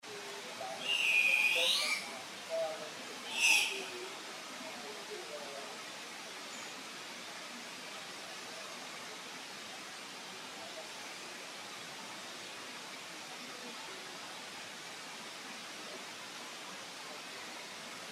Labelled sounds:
Andean Cock-of-the-rock (Rupicola peruvianus)
- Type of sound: displaying at the lek
- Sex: male
- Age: adult
- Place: Parque Natural Jardín de Rocas (near Jardín), Jardín, Antioquia, Colombia
- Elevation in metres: 1700
- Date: 2021-11-30 16:00
- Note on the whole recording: Several birds were at the lek. Some noises filtered